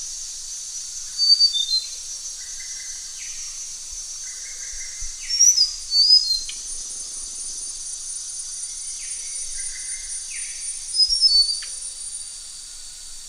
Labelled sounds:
Bornean Blue Flycatcher (Cyornis superbus)
- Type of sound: song